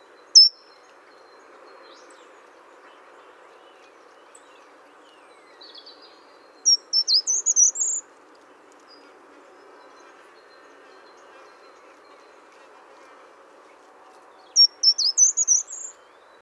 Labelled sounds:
Short-toed Treecreeper (Certhia brachydactyla)